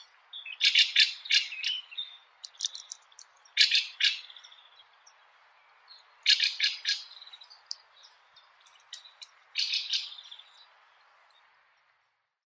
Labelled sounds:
Fieldfare (Turdus pilaris)
- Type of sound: subsong